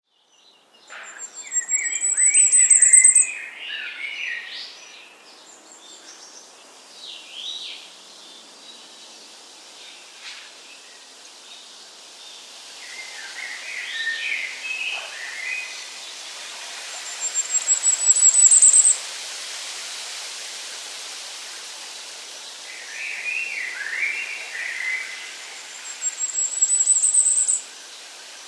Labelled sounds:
Common Firecrest (Regulus ignicapilla)
- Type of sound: song
- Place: Espoo, Helsinki, Uusimaa, Finland
- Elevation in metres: 10
- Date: 2019-05-19 17:00